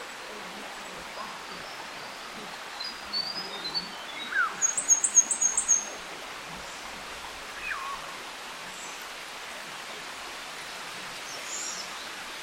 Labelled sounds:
Blue-cheeked Flowerpecker (Dicaeum maugei)
- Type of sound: song